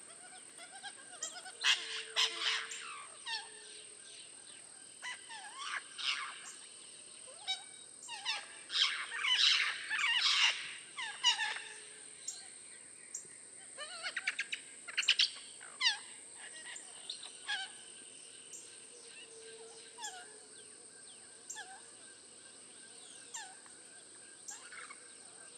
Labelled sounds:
White-fronted Amazon (Amazona albifrons)
- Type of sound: call